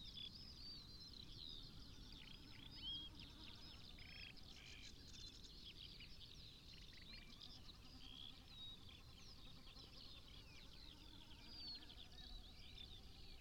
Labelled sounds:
Common Snipe (Gallinago gallinago)